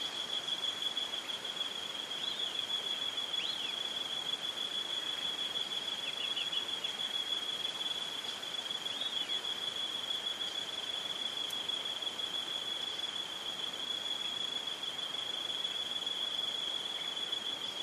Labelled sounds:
Long-tailed Tyrant (Colonia colonus)
- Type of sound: call
- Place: Belo Vale, Minas Gerais, Brazil
- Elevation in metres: 800
- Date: 2013-04-25 10:00